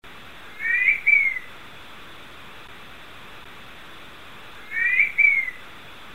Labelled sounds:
Helmeted Manakin (Antilophia galeata)
- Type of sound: call
- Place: Parque Nacional da Serra do Cipó, Minas Gerais State, Brazil
- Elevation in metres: 800
- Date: 2007-09-22 15:11